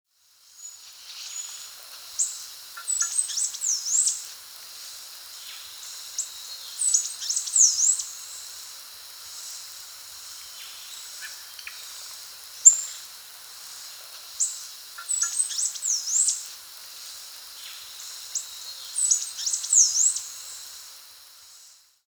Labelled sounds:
Pygmy Cuckooshrike (Celebesica abbotti)
- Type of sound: call
- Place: Lore Lindu National Park, Sulawesi, Indonesia
- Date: 1999-09-14